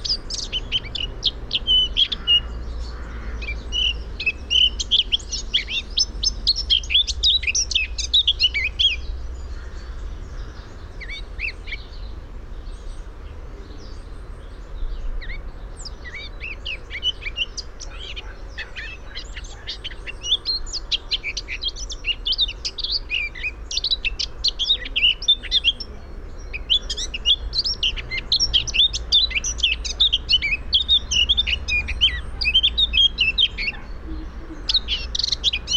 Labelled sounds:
Eurasian Blackcap (Sylvia atricapilla)
- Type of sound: song